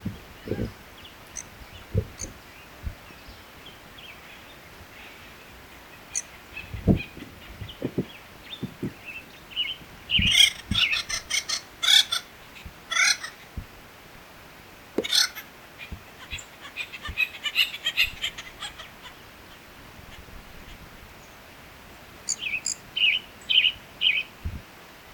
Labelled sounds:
Berylline Hummingbird (Saucerottia beryllina)
- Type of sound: call
- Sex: male
- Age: adult
- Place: Madera Canyon, Santa Rita Lodge, Santa Cruz County, Arizona, United States
- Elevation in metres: 1500
- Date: 2020-05-03 05:00
- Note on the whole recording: Occasional calls from the BEHU at the following seconds in the recording: 02; 03; 07; 23; 27; 41; 46. The woodpeckers and tanager were stepping all over the recording, but the hummingbird is in there